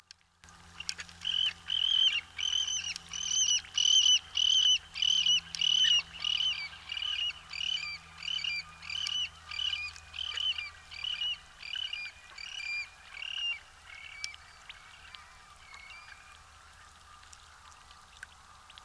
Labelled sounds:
Willet (Tringa semipalmata)
- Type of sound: alarm call
- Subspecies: inornata
- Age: adult
- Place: Paredones, Ahome, Sinaloa, Mexico
- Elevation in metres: 0
- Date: 2020-01-12 09:00